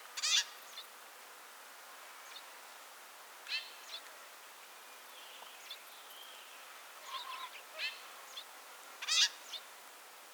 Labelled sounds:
Trumpeter Finch (Bucanetes githagineus)
- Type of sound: begging call, call
- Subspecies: zedlitzi
- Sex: female, male
- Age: juvenile
- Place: Guetar, Gafsa, Tunisia
- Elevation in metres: 700
- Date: 2015-05-17 11:00
- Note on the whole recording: A pair of adults (nasal calls) with youngs (tswip calls). High-pass filter (1000Hz, 12dB)